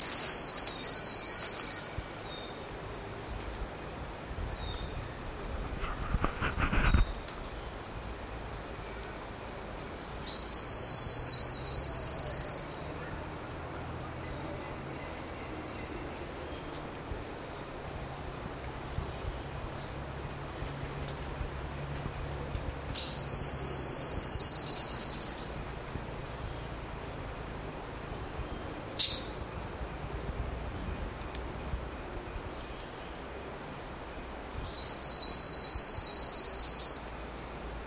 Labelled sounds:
White-rumped Hawk (Parabuteo leucorrhous)
- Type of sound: song
- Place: Sucre, Portuguesa, Venezuela
- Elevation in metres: 1800
- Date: 2014-03-09 08:30
- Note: bird observed in the top of a tree with bromeliads, photo